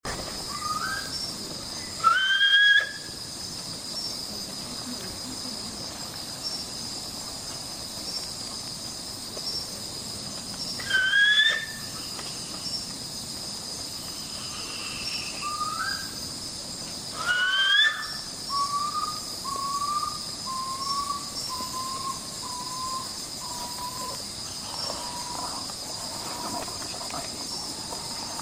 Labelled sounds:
Solomons Frogmouth (Rigidipenna inexpectata)
- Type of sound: call, imitation, whistled imitation of call
- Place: Tiratonga village, Isabel Province, Solomon Islands
- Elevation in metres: 500
- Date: 2015-05-23 21:30